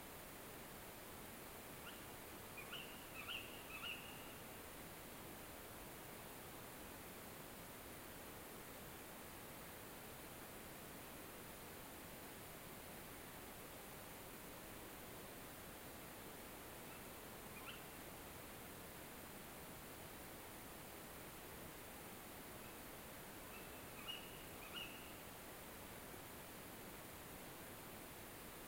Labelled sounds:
Tawny Owl (Strix aluco)
- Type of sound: call
- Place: Dubrava, Brescki rajon, Brest Region, Belarus
- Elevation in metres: 160
- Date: 2021-07-23 04:30